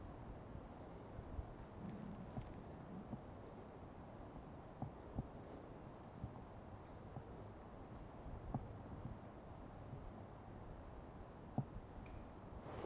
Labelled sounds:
Goldcrest (Regulus regulus)
- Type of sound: song
- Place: Myslivka, Dolyns'kyi district, Ivano-Frankivsk Oblast, Ukraine
- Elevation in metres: 1000
- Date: 2022-10-29 18:00